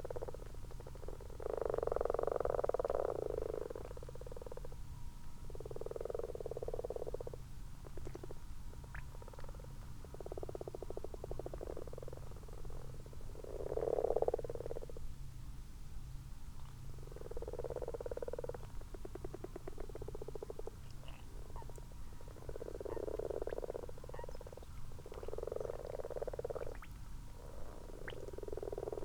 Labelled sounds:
Common Frog (Rana temporaria)
- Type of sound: advertisement call